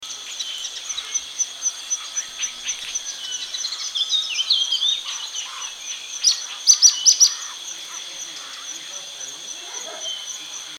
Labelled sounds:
Böhm's Bee-eater (Merops boehmi)
- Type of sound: call
- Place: Mvuu, Liwonde, Malawi
- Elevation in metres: 480
- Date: 2015-12-07 06:31